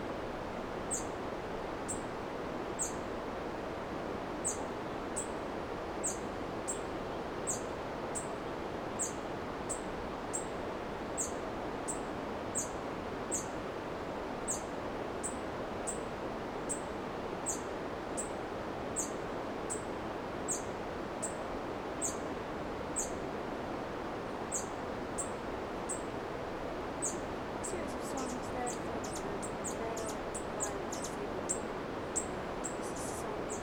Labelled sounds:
Violet Sabrewing (Campylopterus hemileucurus)
- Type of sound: call